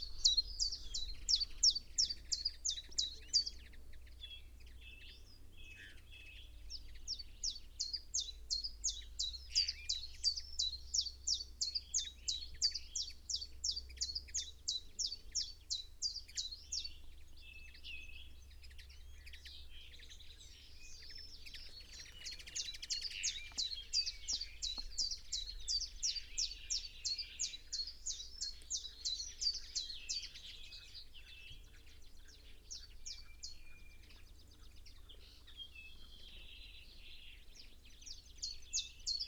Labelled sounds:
Common Chiffchaff (Phylloscopus collybita)
- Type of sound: song
- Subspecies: collybita
- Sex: male
- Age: adult
- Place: Ryedale District (near East Lutton), North Yorkshire, England, United Kingdom
- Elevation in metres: 90
- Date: 2023-05-07 07:49